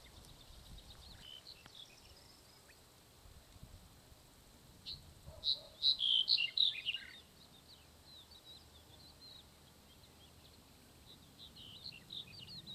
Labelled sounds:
Black-headed Bunting (Emberiza melanocephala)
- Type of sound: song
- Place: Sv. Duh, Kolan, o. Pag, Zadar, Croatia
- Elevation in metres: 30
- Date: 2019-06-09 08:30